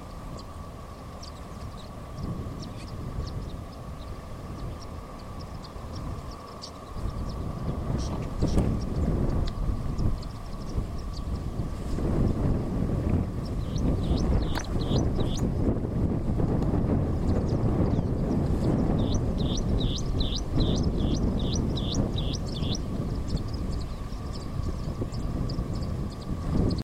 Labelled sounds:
Tawny-flanked Prinia (Prinia subflava)
- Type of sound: call